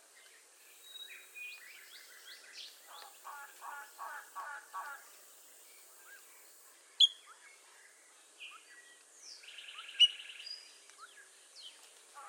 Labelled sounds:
Streak-backed Oriole (Icterus pustulatus)